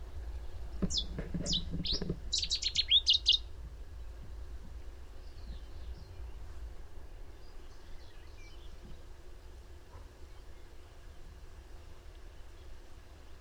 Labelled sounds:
Cetti's Warbler (Cettia cetti)
- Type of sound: song
- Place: Frossay, Loire-Atlantique, Pays de la Loire, France
- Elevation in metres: 0
- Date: 2017-06-04 08:30